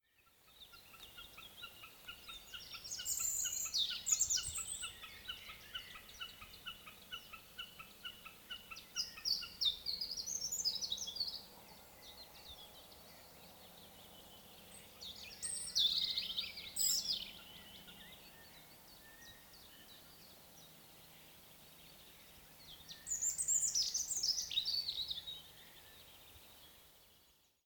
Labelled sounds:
European Robin (Erithacus rubecula)
- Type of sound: song
- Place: Gmina Dubeninki (near Czarnowo Średnie), gołdapski, Warmińsko-Mazurskie, Poland
- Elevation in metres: 190
- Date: 2020-04-29 10:30